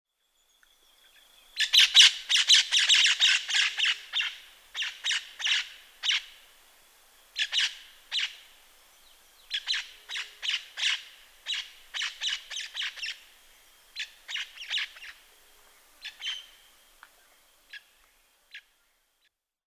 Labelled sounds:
Scaly-headed Parrot (Pionus maximiliani)
- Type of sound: canto em voo
- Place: Campina do Bananal - parada carro, Brazil
- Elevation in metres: 1080
- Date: 2019-08-28 06:20
- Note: 2 indivíduos visualizados